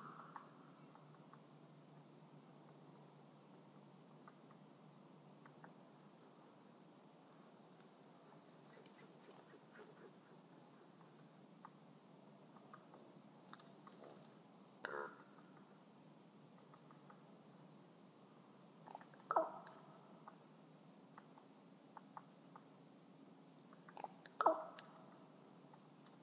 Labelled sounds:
Northern Raven (Corvus corax)
- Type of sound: call